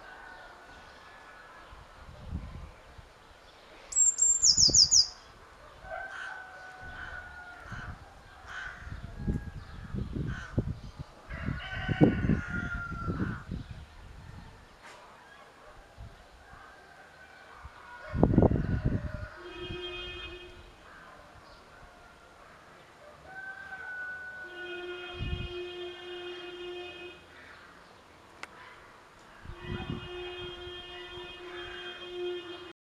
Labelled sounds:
Eurasian Blue Tit (Cyanistes caeruleus)
- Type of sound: call